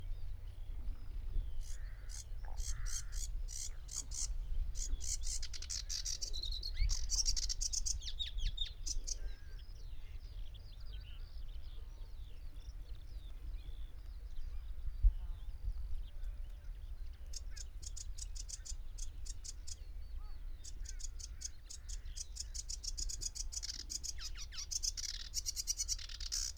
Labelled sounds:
Sedge Warbler (Acrocephalus schoenobaenus)
- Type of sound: song
- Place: Great Britain, Somerset, England, United Kingdom
- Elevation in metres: 0
- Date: 2020-04-12 12:30
- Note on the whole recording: Lovely, sunny, slightly breezy Easter day (permitted) walk. DOwn on Allermoor near a rhynne this bird was singing its heart out in a small tree about 10 m from me. I'd like to know what it is please. Thank you all